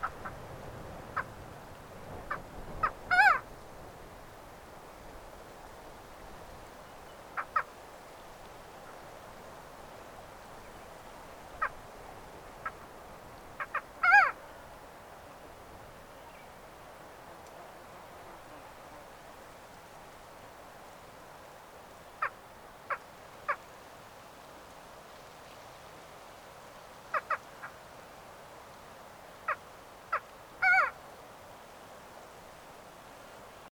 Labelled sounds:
Purple Roller (Coracias naevius)
- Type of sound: call